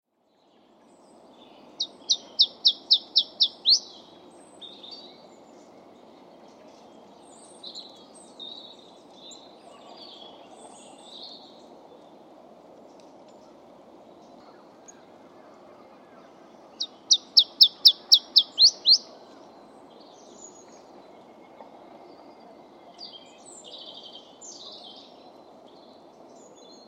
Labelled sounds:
Iberian Chiffchaff (Phylloscopus ibericus)
- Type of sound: song, subsong
- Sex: male
- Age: adult
- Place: Xinzo, Brión, A Coruña, Galicia, Spain
- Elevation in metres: 100
- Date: 2023-03-15 18:30
- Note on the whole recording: Incomplete songs. Gaps between phrases has been reduced in edition